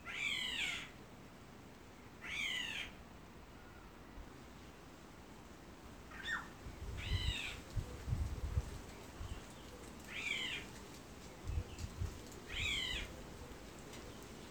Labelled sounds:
Black-headed Oriole (Oriolus larvatus)
- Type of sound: call